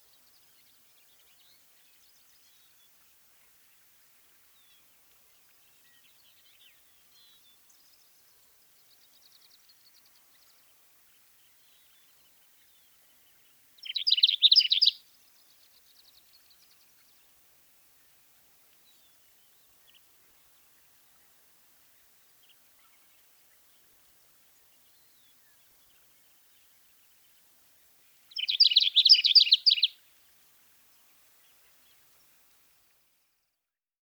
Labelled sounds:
Bell's Sparrow (Artemisiospiza belli)
- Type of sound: song